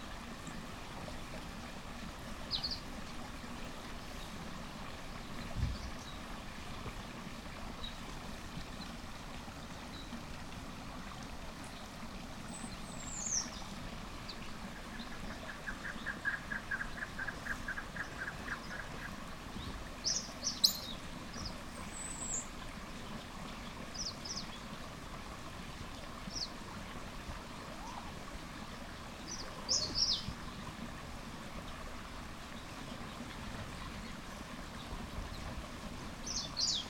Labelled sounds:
Hume's Leaf Warbler (Phylloscopus humei)